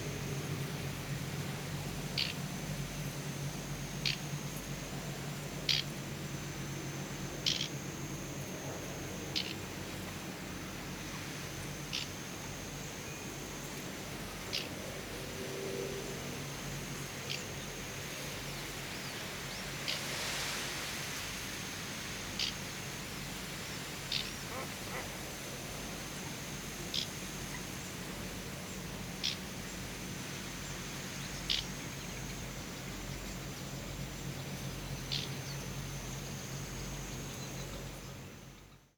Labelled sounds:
Eurasian Reed Warbler (Acrocephalus scirpaceus)
- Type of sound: call